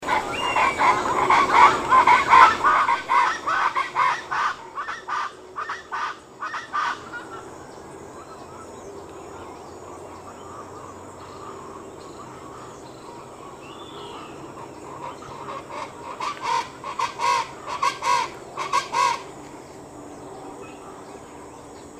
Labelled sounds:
Chestnut-winged Chachalaca (Ortalis garrula)
- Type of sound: call
- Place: Santa Marta, Colombia